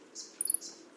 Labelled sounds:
Dusky Starfrontlet (Coeligena orina)
- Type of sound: call
- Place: Dusky-starfrontlet Reserve. Urrao. Antioquia, Colombia
- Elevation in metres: 3500
- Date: 2017-01-08 12:30